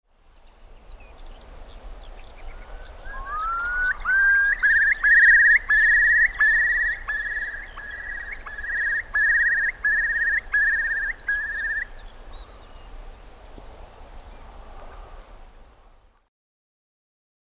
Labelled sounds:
Eurasian Curlew (Numenius arquata)
- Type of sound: flight call
- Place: Gmina Szreńsk, mławski, mazowieckie, Poland
- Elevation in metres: 110
- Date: 2019-04-18 09:00